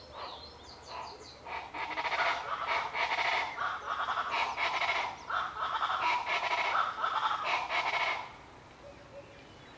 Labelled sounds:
Colombian Chachalaca (Ortalis columbiana)
- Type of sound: song
- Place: Reserva Microcuenca San Pedro, Colombia
- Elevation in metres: 2600
- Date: 2017-03-14 07:00